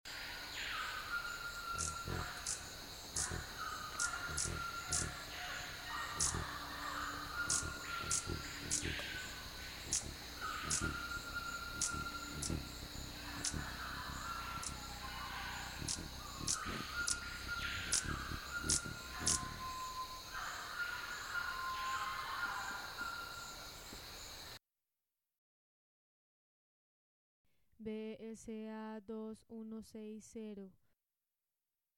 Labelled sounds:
Fork-tailed Woodnymph (Thalurania furcata)